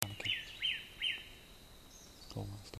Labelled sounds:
Yungas Manakin (Chiroxiphia boliviana)
- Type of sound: call
- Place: Urpuma, Sandillani, PNN Cotapata, La Paz, Bolivia
- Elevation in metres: 1950